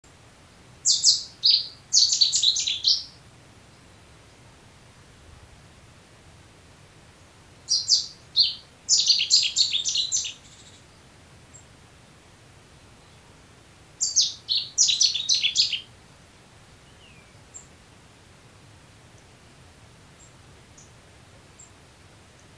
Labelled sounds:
Cetti's Warbler (Cettia cetti)
- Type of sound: song
- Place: Vale da Mula, Almeida, Guarda, Portugal
- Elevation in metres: 700
- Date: 2018-09-08 07:00